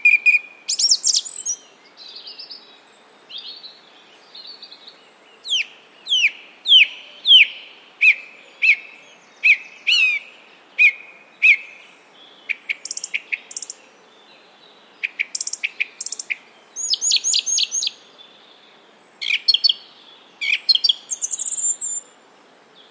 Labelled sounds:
Song Thrush (Turdus philomelos)
- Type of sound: song